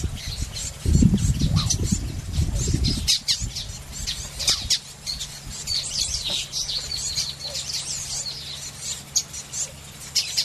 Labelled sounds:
Croaking Ground Dove (Columbina cruziana)
- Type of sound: song